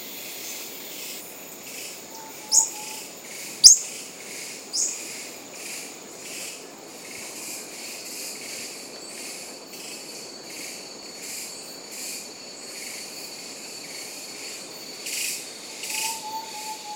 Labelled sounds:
Thrush-like Antpitta (Myrmothera campanisona)
- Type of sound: song